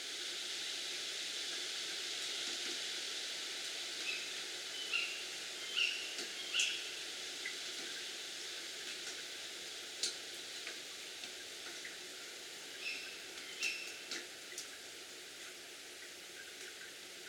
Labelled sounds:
Tawny Owl (Strix aluco)
- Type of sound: call